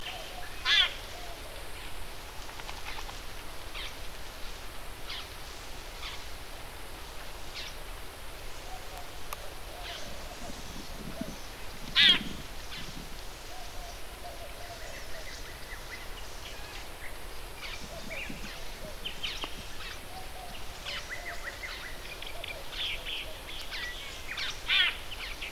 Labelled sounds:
Black-vented Oriole (Icterus wagleri)
- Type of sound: call
- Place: Teotitlan, Oaxaca, Mexico
- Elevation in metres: 1500
- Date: 2001-03-20 10:00
- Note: ID certainty 100%. (Archiv. tape 125 side A track 10 seq. A)